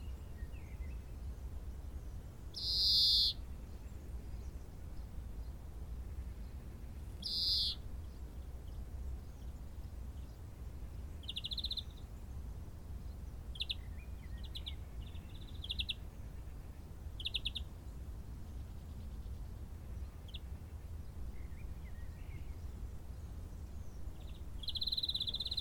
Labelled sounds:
European Greenfinch (Chloris chloris)
- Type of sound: song